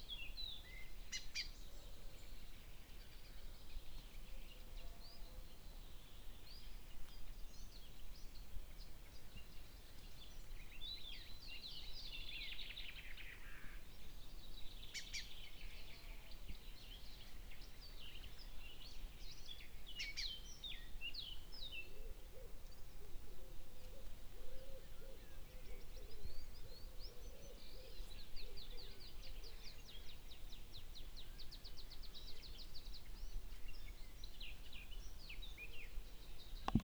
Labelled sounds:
Common Chaffinch (Fringilla coelebs)